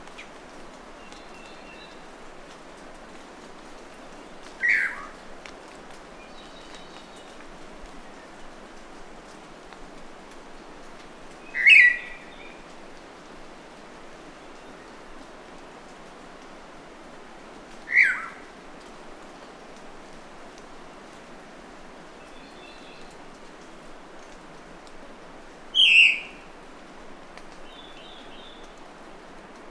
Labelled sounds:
Amami Thrush (Zoothera major)
- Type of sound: song